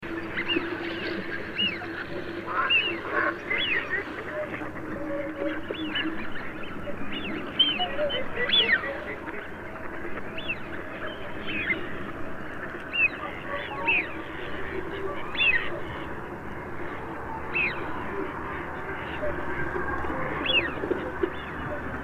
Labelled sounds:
Eurasian Wigeon (Mareca penelope)
- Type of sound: call
- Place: Noteć River Valley (near Nowy Dwór), Wielkopolskie Voivodeship, Poland
- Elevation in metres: 50
- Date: 2014-02-22 09:00
- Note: Large flock of birds (100-200) swimming